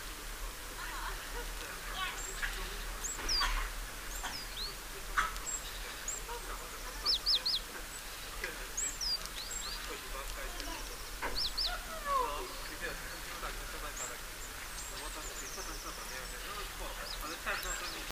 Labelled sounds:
Great Tit (Parus major)
- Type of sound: call